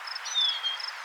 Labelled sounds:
Lesser Goldfinch (Spinus psaltria)
- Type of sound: song
- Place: Sylvan Dale Guest Ranch, Larimer County, Colorado, United States
- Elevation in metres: 1600
- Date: 2016-07-08 08:06
- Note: The descending call